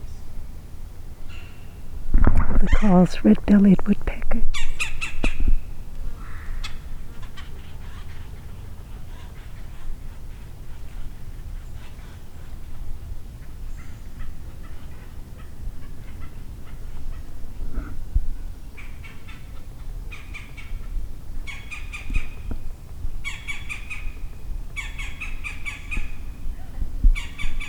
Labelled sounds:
Red-bellied Woodpecker (Melanerpes carolinus)